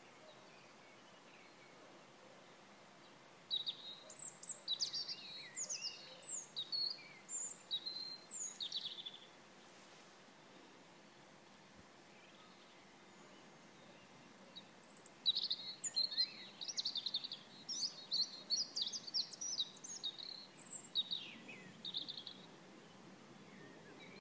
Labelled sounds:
European Robin (Erithacus rubecula)
- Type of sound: song